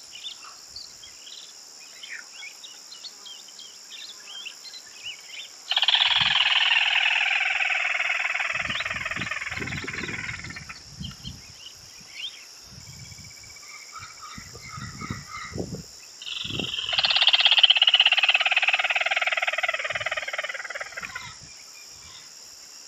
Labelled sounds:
Grey-breasted Crake (Laterallus exilis)
- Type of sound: song